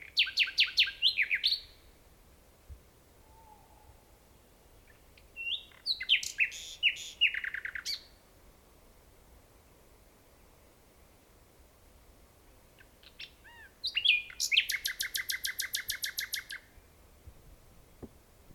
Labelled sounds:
Common Nightingale (Luscinia megarhynchos)
- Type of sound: song